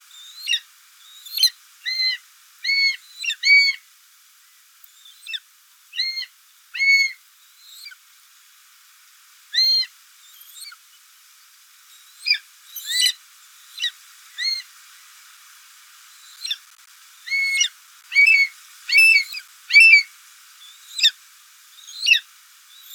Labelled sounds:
Long-legged Buzzard (Buteo rufinus)
- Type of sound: call
- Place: Somova, Comuna Somova, Județul Tulcea, Romania
- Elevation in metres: 100
- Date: 2014-06-21 08:00